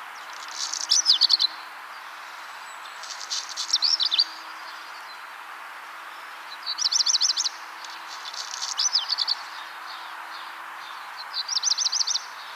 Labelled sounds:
Black Redstart (Phoenicurus ochruros)
- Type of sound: song